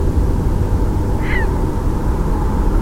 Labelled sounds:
Grey Heron (Ardea cinerea)
- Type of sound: nocturnal flight call
- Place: Pinneberg (near Elmshorn), Schleswig-Holstein, Germany
- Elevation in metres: 10
- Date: 2019-09-08 03:13